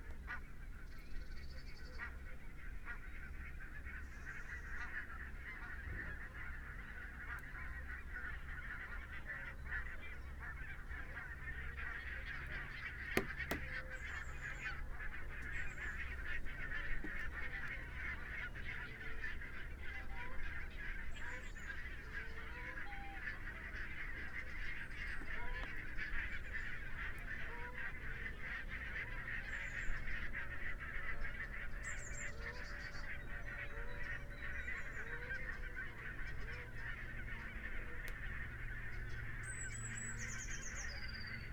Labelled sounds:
Barnacle Goose (Branta leucopsis)